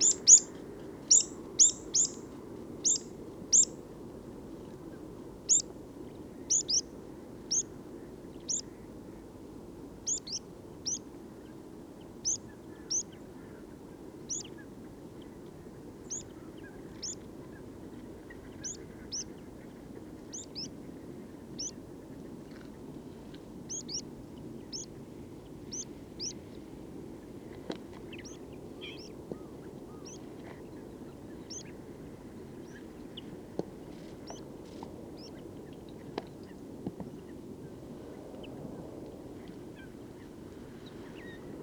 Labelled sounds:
European Rock Pipit (Anthus petrosus)
- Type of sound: flight call